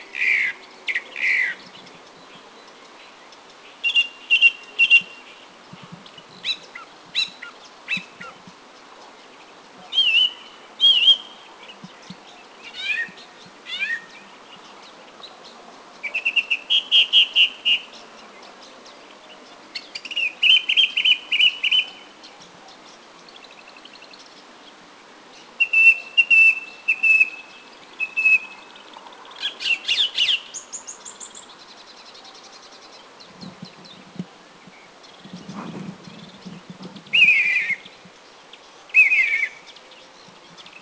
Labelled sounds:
Song Thrush (Turdus philomelos)
- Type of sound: song